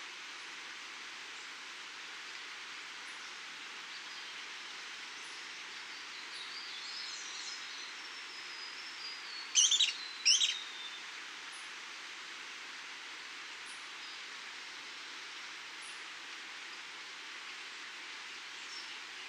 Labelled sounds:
Serra do Mar Tyrannulet (Phylloscartes difficilis)
- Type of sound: song